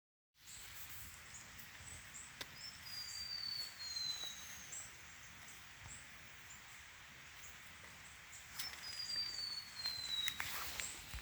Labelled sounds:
Buff-breasted Mountain Tanager (Dubusia taeniata)
- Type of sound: song
- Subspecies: taeniata
- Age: adult
- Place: Génova, Quindío, Colombia
- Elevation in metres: 2600
- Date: 2021-05-30 10:30